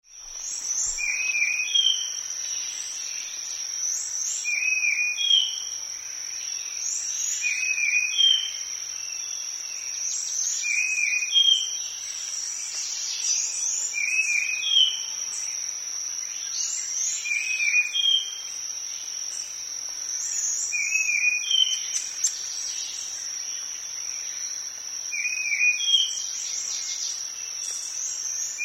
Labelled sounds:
White-breasted Wood Wren (Henicorhina leucosticta)
- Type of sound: Song
- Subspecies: prostheleuca
- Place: Los Tarrales, Guatemala
- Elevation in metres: 800
- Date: 2011-04-18 06:00
- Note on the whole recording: Moist evergreen forest